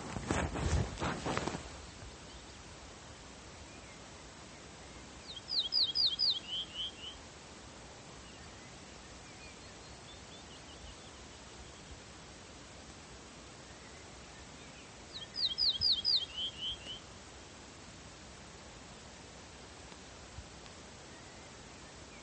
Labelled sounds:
Ortolan Bunting (Emberiza hortulana)
- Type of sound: song